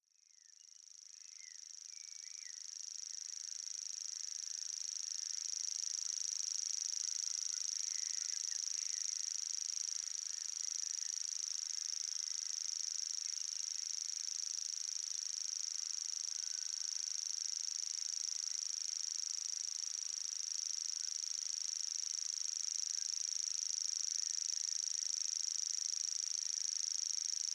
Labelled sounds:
Common Grasshopper Warbler (Locustella naevia)
- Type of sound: song
- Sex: male
- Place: De Maire, Oosterland, Schouwen-Duiveland, Zeeland, Netherlands
- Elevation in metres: 0
- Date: 2021-06-08 22:48